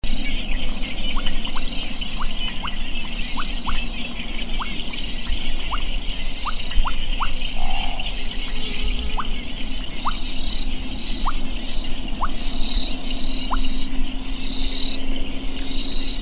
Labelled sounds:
Pauraque (Nyctidromus albicollis)
- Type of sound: song
- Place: Colombia, Valle del Cauca, Municipio de Andalucía, Corregimiento Campo Alegre, Finca Charco de Oro, Humedal La Bolsa
- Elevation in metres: 1000
- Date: 2010-03-15 19:00